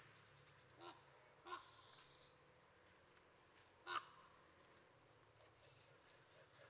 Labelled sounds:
Willow Tit (Poecile montanus)
- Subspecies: salicarius